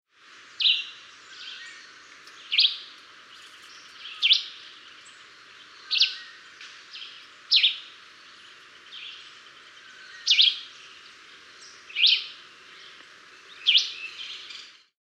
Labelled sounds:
Yellow-green Vireo (Vireo flavoviridis)
- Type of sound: song
- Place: Guacimo road north of Tarcoles river, Puntarenas, Costa Rica
- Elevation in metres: 10
- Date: 2010-03-24 07:20
- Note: (Background: Long-tailed Manakin)